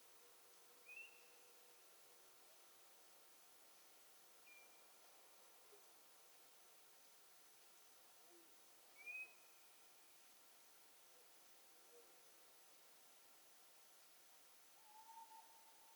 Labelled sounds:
European Golden Plover (Pluvialis apricaria)
- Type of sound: call, nocturnal flight call
- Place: Hov, Uppsala, Uppsala län, Sweden
- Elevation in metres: 30
- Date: 2020-05-03 02:45
- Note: Song in flight heard just before this call given from a flock heading north